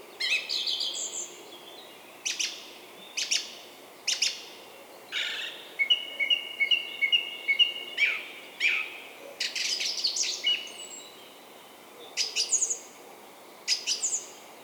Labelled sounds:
Song Thrush (Turdus philomelos)
- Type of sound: song